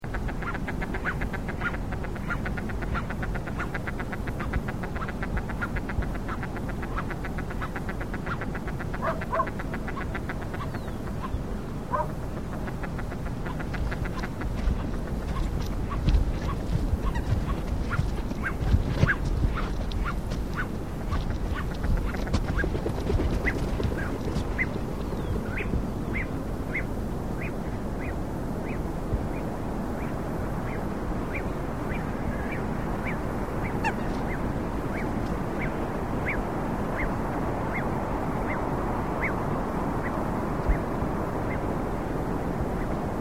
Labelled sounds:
Crested Duck (Lophonetta specularioides)
- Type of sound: alarm call
- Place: Cololo, Ulla Ulla, La Paz, Bolivia
- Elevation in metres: 4550
- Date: 1994-01-08 12:00
- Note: A pair, first on the water, then flying away. Lake near Katantika. And my footsteps